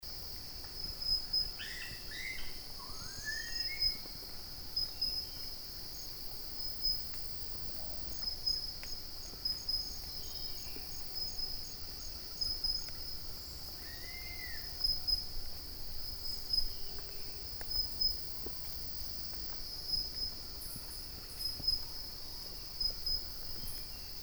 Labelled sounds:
Banggai Crow (Corvus unicolor)
- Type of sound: call, song
- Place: Kokolomboi site 1 above village, Indonesia
- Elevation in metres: 690
- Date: 2011-06-28 06:40
- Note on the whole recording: The 'song' I am referring to has the long upward inflecting ending. Same group as in XC95692-3. Two birds calling on this cut